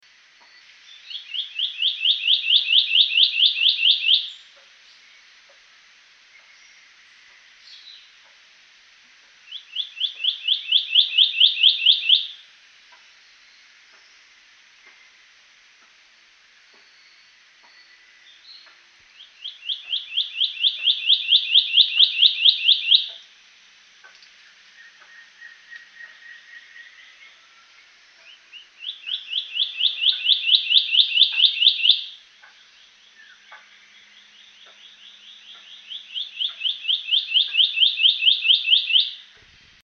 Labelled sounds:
Scrub Greenlet (Hylophilus flavipes)
- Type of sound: song
- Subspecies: galbanus
- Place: Cerro Chichiriviche, Morrocoy NP, Venezuela
- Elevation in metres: 220
- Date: 2009-02-24